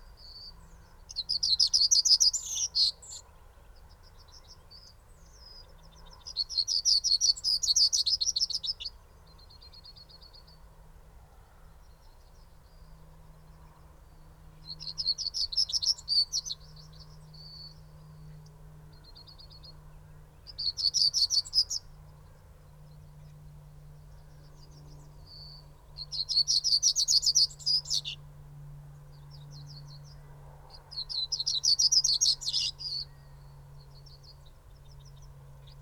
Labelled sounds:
Yellowhammer (Emberiza citrinella)
- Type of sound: song